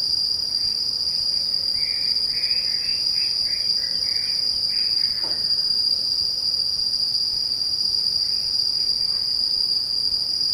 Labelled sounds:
Tataupa Tinamou (Crypturellus tataupa)